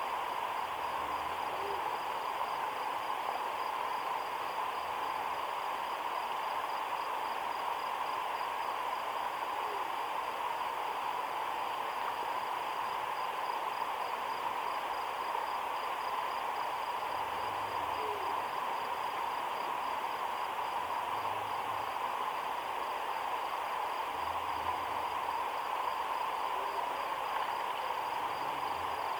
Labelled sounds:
Eurasian Eagle-Owl (Bubo bubo)
- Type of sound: song